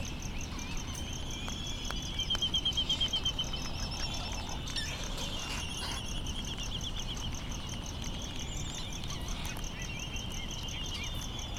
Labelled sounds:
Laysan Albatross (Phoebastria immutabilis)